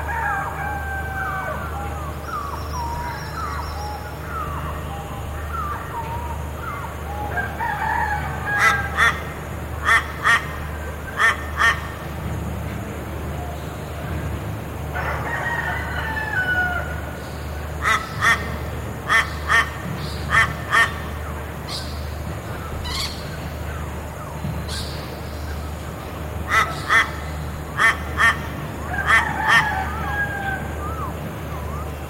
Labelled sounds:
Torresian Crow (Corvus orru)
- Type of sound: song